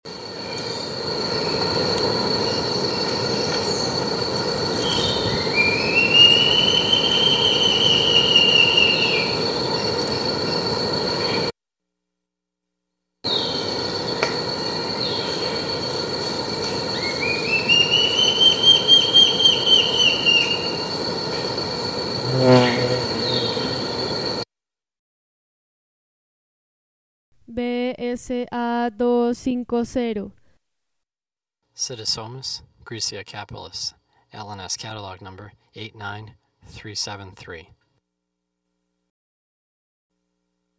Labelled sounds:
Olivaceous Woodcreeper (Sittasomus griseicapillus)
- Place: PNN Picachos, río Pato cuenca alta, Colombia
- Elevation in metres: 1300
- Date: 1997-11-01